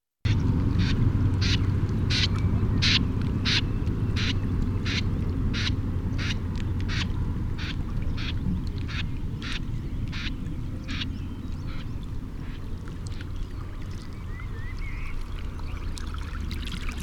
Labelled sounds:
Common Snipe (Gallinago gallinago)
- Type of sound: call, flight call
- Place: Argyll and Bute, Scotland, United Kingdom
- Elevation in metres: 0
- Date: 2009-04-26
- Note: Snipe call ... not filtered ... parabolic ... background noise ... late evening